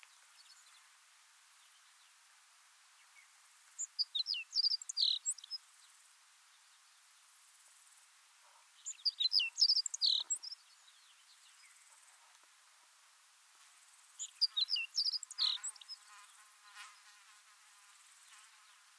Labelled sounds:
Meadow Bunting (Emberiza cioides)
- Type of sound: song
- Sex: male
- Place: Umnudelger, Khentii, Mongolia
- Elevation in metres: 1200
- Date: 2016-06-14 11:30